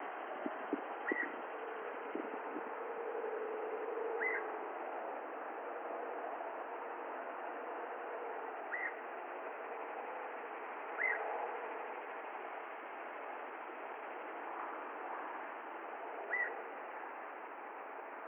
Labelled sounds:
Red-headed Woodpecker (Melanerpes erythrocephalus)
- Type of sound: call
- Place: Kingston, Roane County, Tennessee, United States
- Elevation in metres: 220
- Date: 2017-08-24 11:30